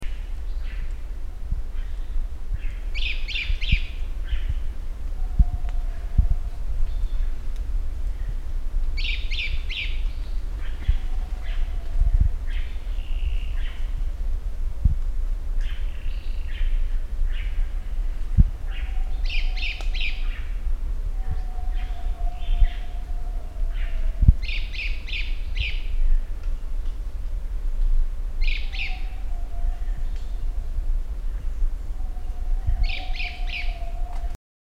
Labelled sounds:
Wied's Tyrant-Manakin (Neopelma aurifrons)
- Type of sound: song
- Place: Marliéria, Marliéria, Minas Gerais, Brazil
- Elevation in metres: 550
- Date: 2015-09-07 10:00